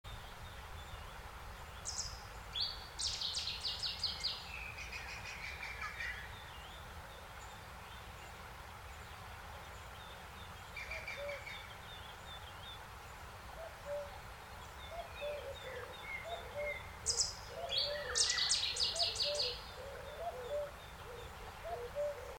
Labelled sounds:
Cetti's Warbler (Cettia cetti)
- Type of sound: song
- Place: río jándula, sierra de andújar, jaén, andalucía, Spain
- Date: 2017-04-19